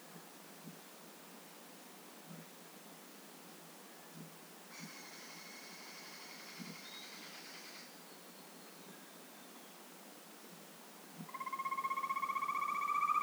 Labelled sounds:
Rufous-tailed Antthrush (Chamaeza ruficauda)
- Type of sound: song